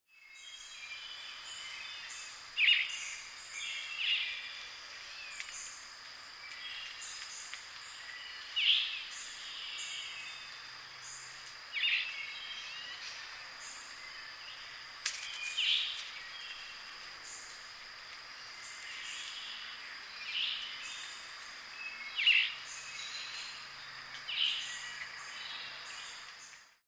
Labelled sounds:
Veery (Catharus fuscescens)
- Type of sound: call
- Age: juvenile
- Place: Upper Moreland Township (near Bryn Athyn), Montgomery County, Pennsylvania, United States
- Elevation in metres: 80
- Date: 2012-06-23 07:30